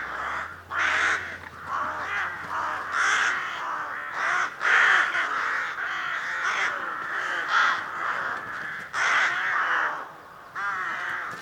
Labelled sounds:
Rook (Corvus frugilegus)
- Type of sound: call